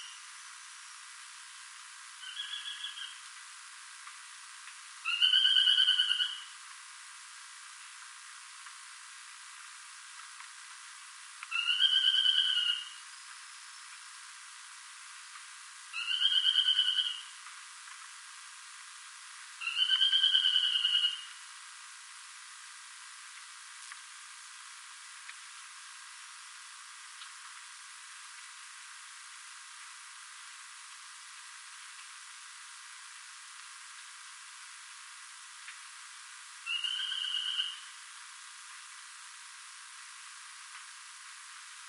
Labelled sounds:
Narino Tapaculo (Scytalopus vicinior)